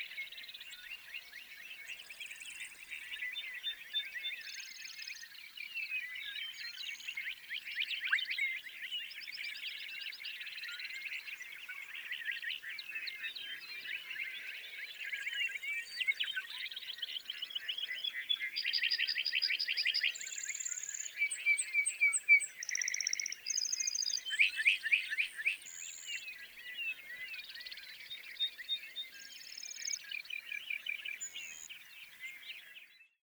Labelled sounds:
Lark Bunting (Calamospiza melanocorys)